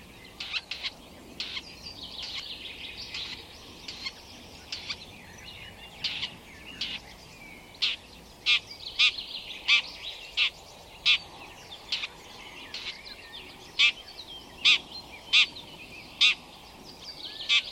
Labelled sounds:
Red-backed Shrike (Lanius collurio)